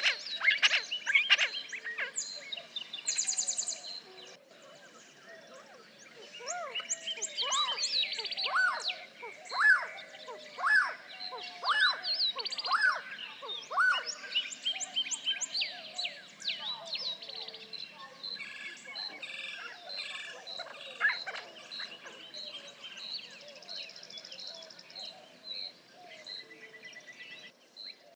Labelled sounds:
Elegant Quail (Callipepla douglasii)